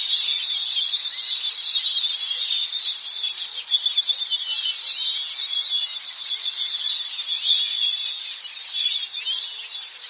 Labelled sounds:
Yellow-hooded Blackbird (Chrysomus icterocephalus)